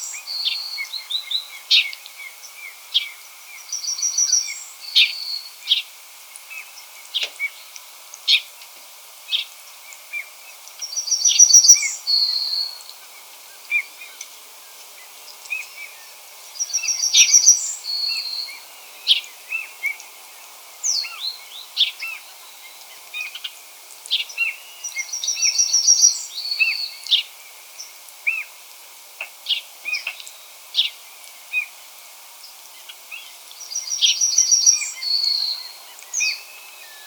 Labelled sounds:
Yellowhammer (Emberiza citrinella)
- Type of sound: song